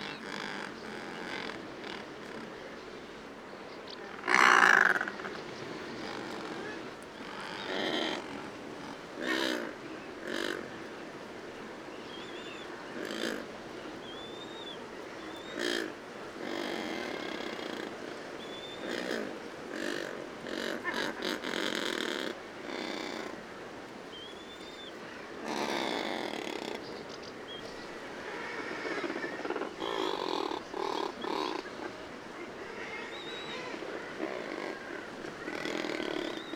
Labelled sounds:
Razorbill (Alca torda)
- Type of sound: call